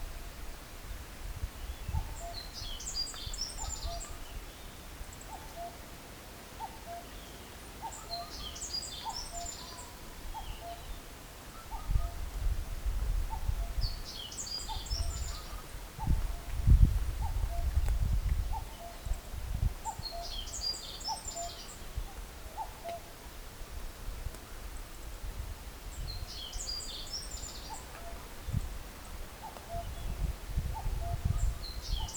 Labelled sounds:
Black-faced Bunting (Emberiza spodocephala)